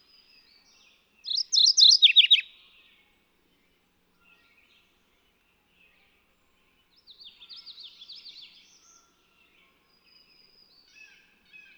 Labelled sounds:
Mourning Warbler (Geothlypis philadelphia)
- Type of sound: song